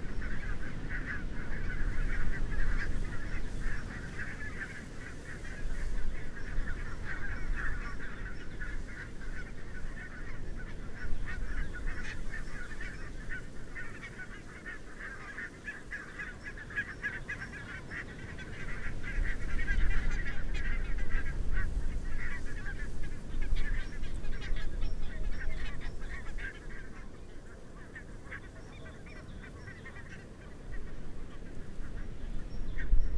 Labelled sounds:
Barnacle Goose (Branta leucopsis)